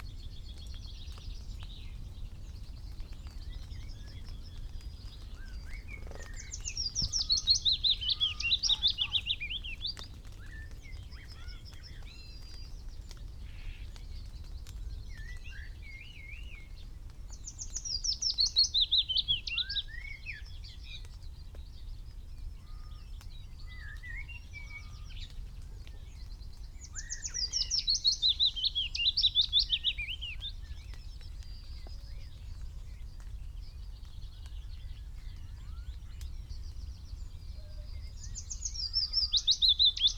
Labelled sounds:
Willow Warbler (Phylloscopus trochilus)
- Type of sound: song